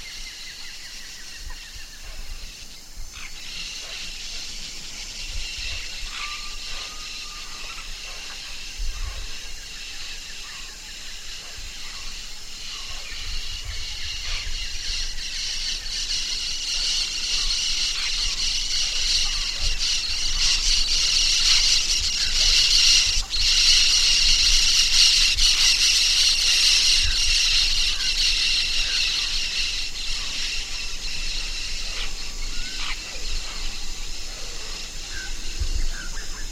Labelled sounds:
Tui Parakeet (Brotogeris sanctithomae)
- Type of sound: flight call